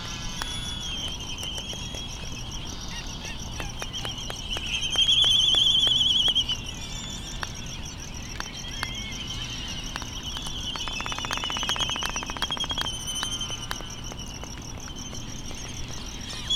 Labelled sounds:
Laysan Albatross (Phoebastria immutabilis)